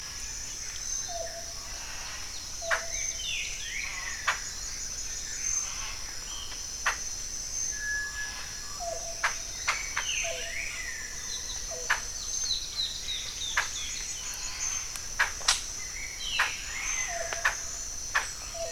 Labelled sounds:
Black-bellied Gnateater (Conopophaga melanogaster)